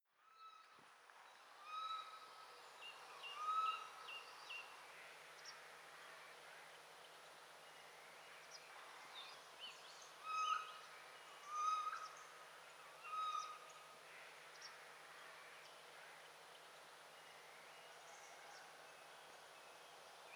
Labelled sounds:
Eurasian Jay (Garrulus glandarius)
- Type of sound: song
- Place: Borculo, Berkelland, Gelderland, Netherlands
- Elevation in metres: 20
- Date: 2018-03-27 08:30